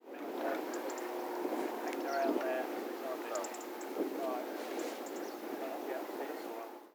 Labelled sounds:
Green Warbler (Phylloscopus nitidus)
- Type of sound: call
- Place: Great Britain (near Buckton), East Riding of Yorkshire, England, United Kingdom
- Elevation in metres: 100
- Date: 2021-09-12 9:58
- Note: The recording potentially includes two calls of the Green Warbler recently present at Buckton. The bird was seen by me, but later on, not while this recording was made. Wanted to confirm identity. UPDATE: After consulting Simon Gillings, David Darrell-Lambert, Ireneusz Oleksik and Grzegorz Lorek (all XC users) plus own comparisons, the identity of the bird has been established as Green Warbler. Patch of trees surrounding a pond in the field. Fields on cliffs. Windy and cloudy. HPF 300 Hz 48dB